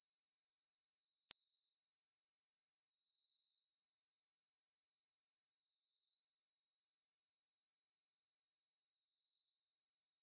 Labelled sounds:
Western Barn Owl (Tyto alba)
- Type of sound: begging call, possibly a food begging call., hatchling or nestling
- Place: Kurul, Alibag Taluka, Raigad District, Maharashtra, India
- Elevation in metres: 10
- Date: 2020-01-11 19:24